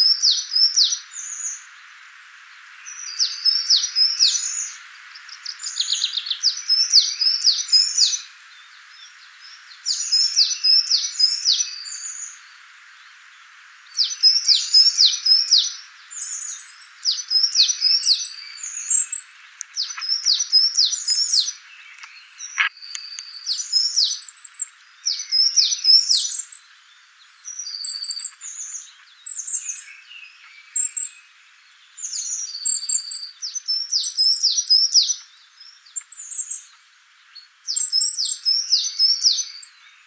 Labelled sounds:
Coal Tit (Periparus ater)